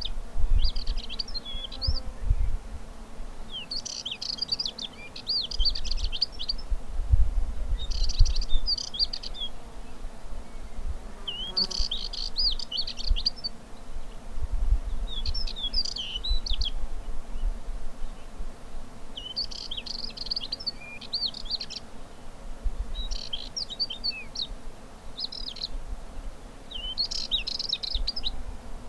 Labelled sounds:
Spectacled Warbler (Curruca conspicillata)
- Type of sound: song